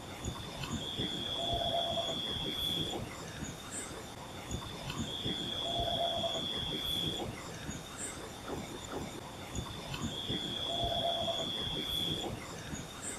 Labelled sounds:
White-throated Screech Owl (Megascops albogularis)
- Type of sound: song
- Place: Montezuma Peak Road, Pueblo Rico, Risaralda, W Andes - Tatama National Park, Colombia
- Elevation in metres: 2300
- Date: 2014-01-18 05:30